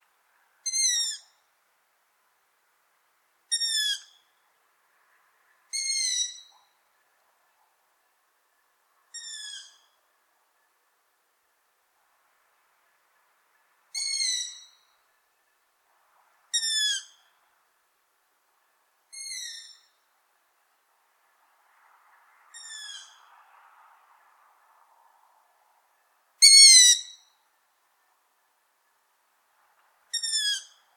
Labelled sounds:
Long-eared Owl (Asio otus)
- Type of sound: call (juv)
- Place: Cham ZG, Switzerland
- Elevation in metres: 442
- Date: 2010-07-08 03:40